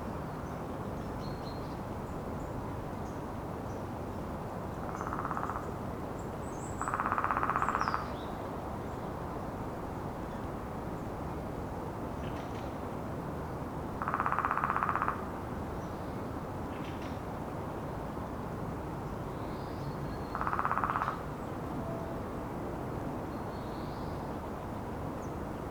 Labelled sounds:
Lesser Spotted Woodpecker (Dryobates minor)
- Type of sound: drumming